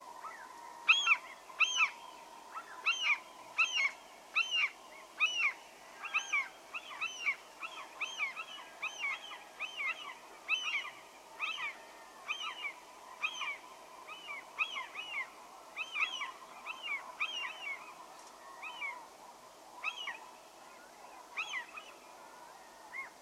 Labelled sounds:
Common Gull (Larus canus)
- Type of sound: call, song
- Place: Straumsbukta SNI, Norway
- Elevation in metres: 10
- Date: 2013-04-14 09:00
- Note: H4n Telinga PIP stereo